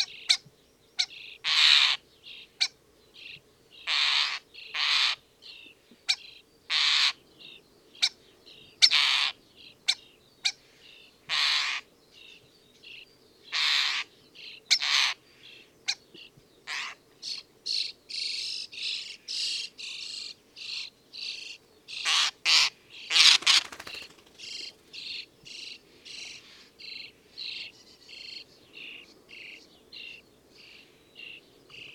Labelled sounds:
Common Starling (Sturnus vulgaris)
- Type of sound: call